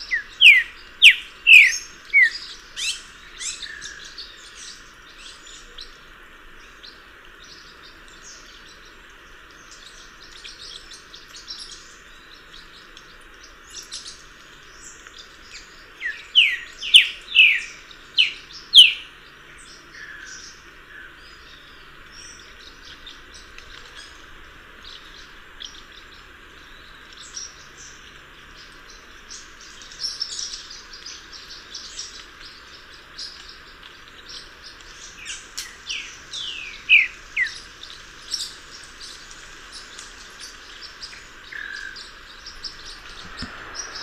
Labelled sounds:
Streaked Saltator (Saltator striatipectus)
- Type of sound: song